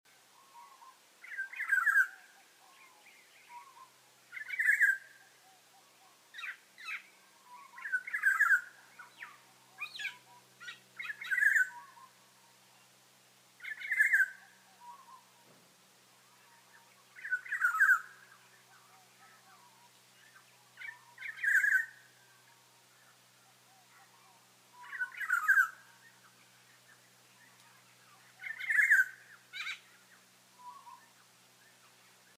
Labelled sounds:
Olive-backed Oriole (Oriolus sagittatus)
- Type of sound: call
- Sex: male
- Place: Broome Bird Observatory, Western Australia, Australia
- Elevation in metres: 20
- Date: 2016-06-29 07:48
- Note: Male. Typical calls, with call varietals inserted between typical calls. Call amplified in Audacity by 10dB